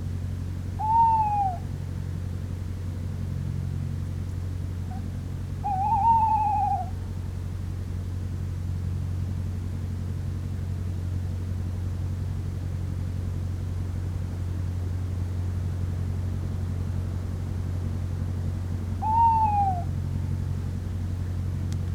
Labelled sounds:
Tawny Owl (Strix aluco)
- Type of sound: song